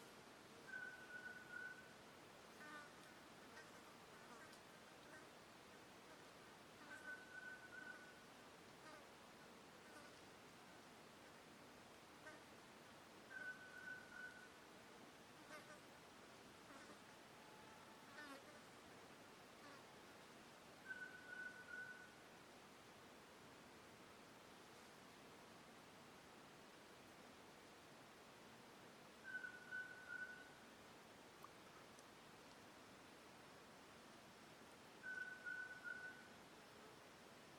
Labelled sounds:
East Brazilian Pygmy Owl (Glaucidium minutissimum)
- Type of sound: song
- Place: Fazenda São Miguel, Itajá, Goiás, Brazil
- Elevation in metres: 550
- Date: 2024-01-20 10:15